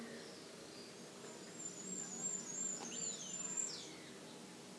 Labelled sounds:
Goldcrest (Regulus regulus)
- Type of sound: song, subsong
- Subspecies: regulus
- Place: Knott End-on-Sea, Fylde, Lancashire, England, United Kingdom
- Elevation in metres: 0
- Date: 2018-05-05 05:41